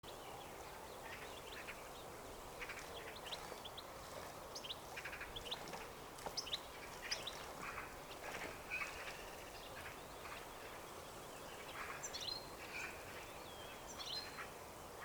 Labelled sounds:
European Goldfinch (Carduelis carduelis)
- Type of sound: call, flight call, song
- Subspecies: brevirostris
- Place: Sym, Astara, Azerbaijan
- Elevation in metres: 500
- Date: 2019-04-08 06:00